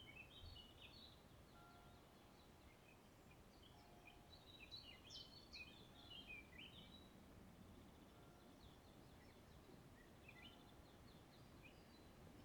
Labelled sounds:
Common Chiffchaff (Phylloscopus collybita)